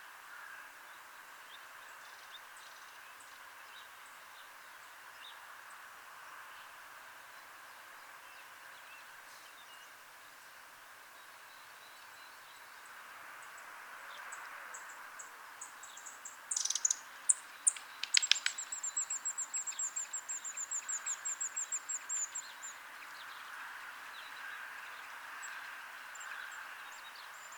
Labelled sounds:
Cirl Bunting (Emberiza cirlus)